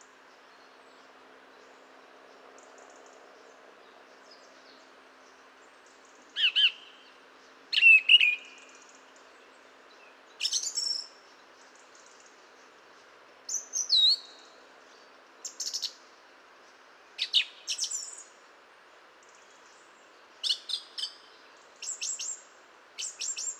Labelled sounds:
Song Thrush (Turdus philomelos)
- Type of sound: song